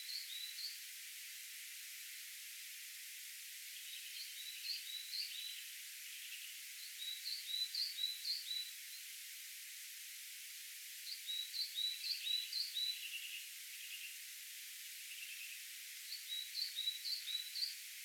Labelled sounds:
Coal Tit (Periparus ater)
- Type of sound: song